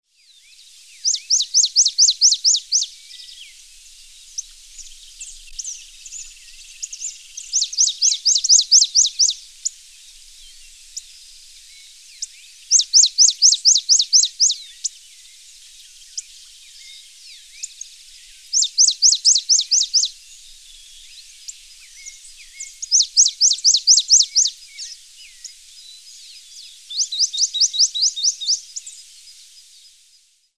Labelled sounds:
Chaco Sparrow (Rhynchospiza strigiceps)
- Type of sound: song
- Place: Villa General Belgrano, Cordoba, Argentina
- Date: 2002-11-30